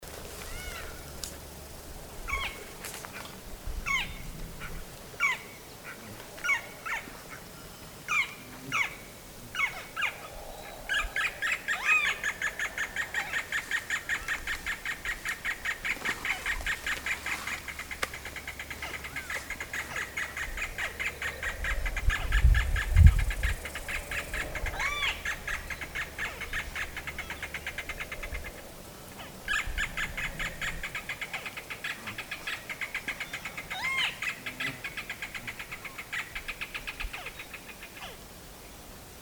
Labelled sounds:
Spot-winged Falconet (Spiziapteryx circumcincta)
- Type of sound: call, song
- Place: Taco Pozo, Chaco Province, Argentina
- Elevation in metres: 260
- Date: 2014-05-17 17:00